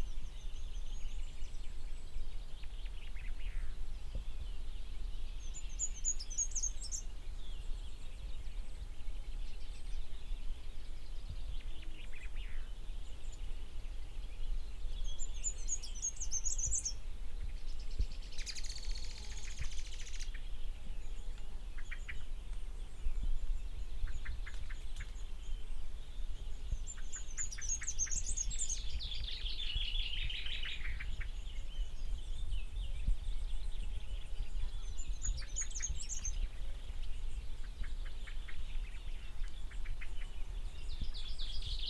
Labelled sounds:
Goldcrest (Regulus regulus)
- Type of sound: song